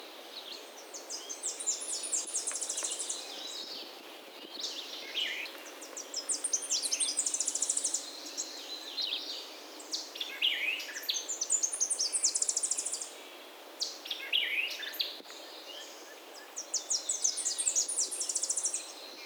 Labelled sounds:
Tennessee Warbler (Leiothlypis peregrina)
- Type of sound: song
- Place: Tennessee (near Caryville), Campbell County, Tennessee, United States
- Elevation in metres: 800
- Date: 2017-05-12 08:00